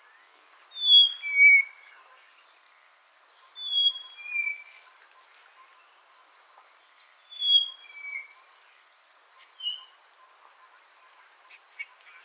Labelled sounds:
Brown-throated Wattle-eye (Platysteira cyanea)